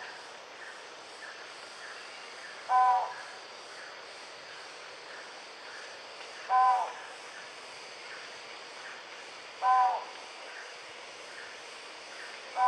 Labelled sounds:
Broad-billed Motmot (Electron platyrhynchum)